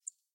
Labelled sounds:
Song Thrush (Turdus philomelos)
- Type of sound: call
- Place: Pinneberg (near Haseldorf), Schleswig-Holstein, Germany
- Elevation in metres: 0
- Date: 2016-04-12 09:00